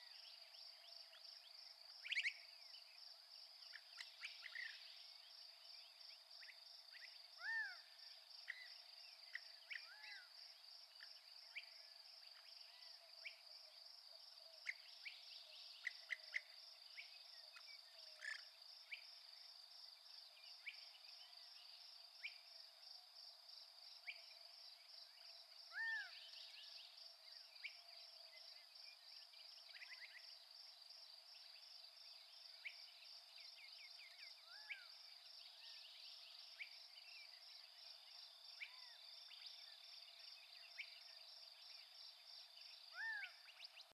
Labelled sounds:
Brown-crested Flycatcher (Myiarchus tyrannulus)
- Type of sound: call